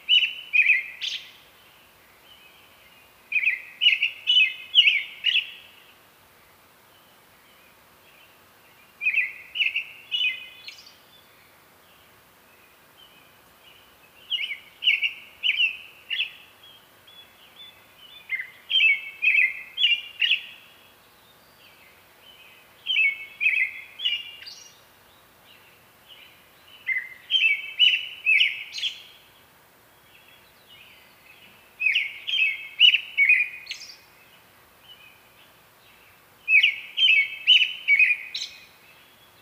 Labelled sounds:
American Robin (Turdus migratorius)
- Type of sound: dawn song